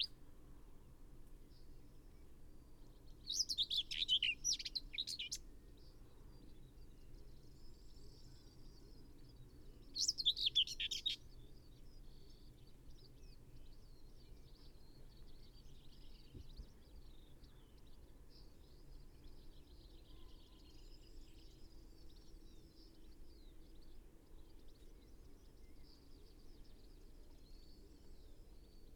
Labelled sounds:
Common Whitethroat (Curruca communis)